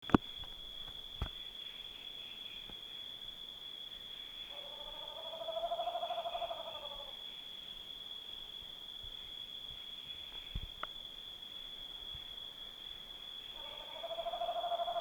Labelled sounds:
Tawny Owl (Strix aluco)
- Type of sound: song
- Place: Campolivar(Godella), Valencia, Comunidad Valenciana, Spain
- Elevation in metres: 70
- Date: 2020-07-02 01:30